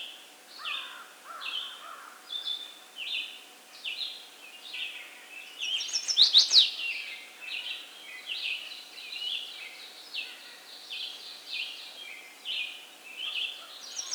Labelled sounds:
Chestnut-sided Warbler (Setophaga pensylvanica)
- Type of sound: song